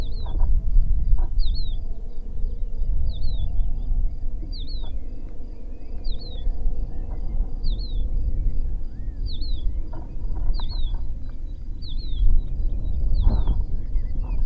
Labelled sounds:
Tawny Pipit (Anthus campestris)
- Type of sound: song
- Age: adult
- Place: Via Porgo Bellavista Farm, Italy
- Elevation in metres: 220
- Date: 2023-05-24 20:00
- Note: Bird seen and photographed. Calling in flight, and from a perch on a low tree